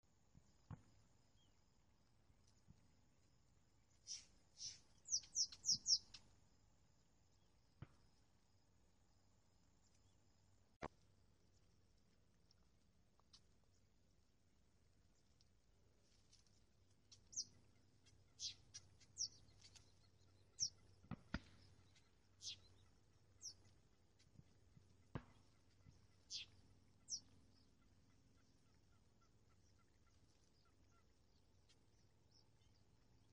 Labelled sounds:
Black-headed Weaver (Ploceus melanocephalus)
- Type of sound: call, song
- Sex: female, male
- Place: brazo del este, sevilla, andalucía, Spain
- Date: 2015-07-29